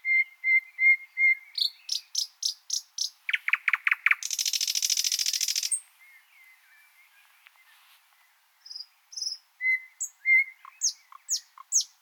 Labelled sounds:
Thrush Nightingale (Luscinia luscinia)
- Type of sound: song